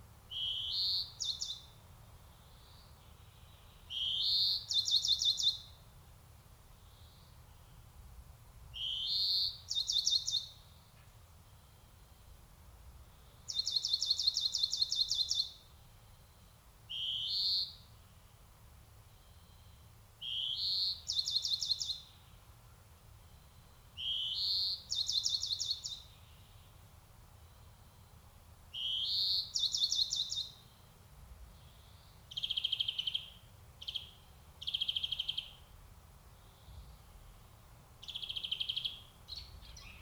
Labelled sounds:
European Greenfinch (Chloris chloris)
- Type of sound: song